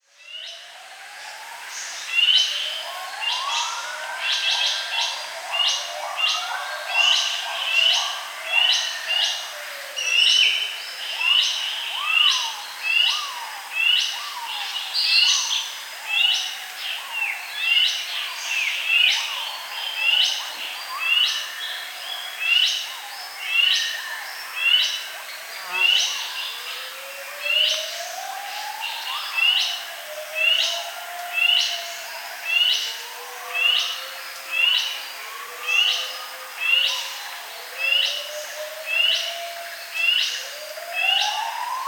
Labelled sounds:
Olive Bulbul (Iole viridescens)
- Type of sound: song
- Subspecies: cinnamomeoventris
- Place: Khlong Mon Substation, Khlong Saeng Wildlife Sanctuary, Suratthani Province, Thailand
- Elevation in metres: 100
- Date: 2016-02-06 09:00
- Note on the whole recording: Unseen Ashy Drongo imitating the I.p. cinnamomeoventris